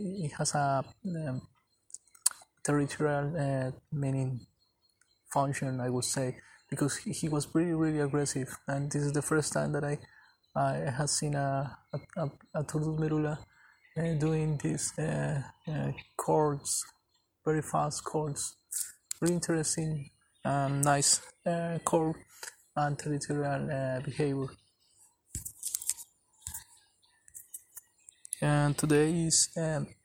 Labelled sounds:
Common Blackbird (Turdus merula)
- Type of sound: song